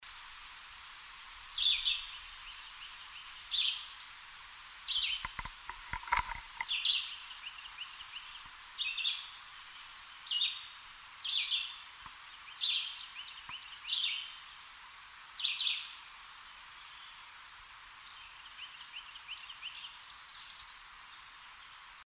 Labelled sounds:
Red-eyed Vireo (Vireo olivaceus)
- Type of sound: song
- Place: Arburetum, Lexington, Fayette County, Kentucky, United States
- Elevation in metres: 320
- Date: 2015-05-05